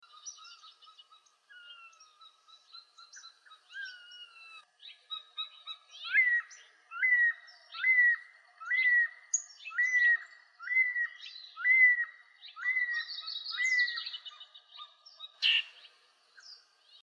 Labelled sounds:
Grey Hawk (Buteo plagiatus)
- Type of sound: wail song
- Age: adult
- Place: San Bernardino National Wildlife Refuge, Cochise County, Arizona, United States
- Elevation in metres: 1100
- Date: 2022-05-23 12:20
- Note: not seen; noted at the time as starting with two rather quiet, different notes (as opposed to my not being on mic with it)